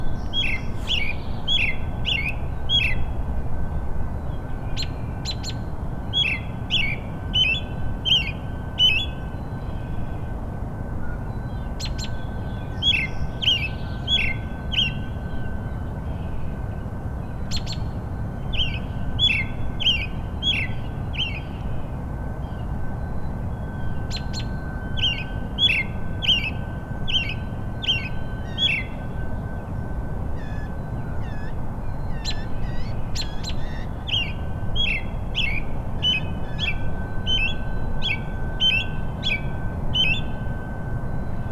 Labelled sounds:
American Robin (Turdus migratorius)
- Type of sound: song
- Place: Environmental Learning Center, Fort Collins, Larimer Cty., Colorado, United States
- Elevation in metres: 1488
- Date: 2012-04-10 08:32
- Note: near water treatment plant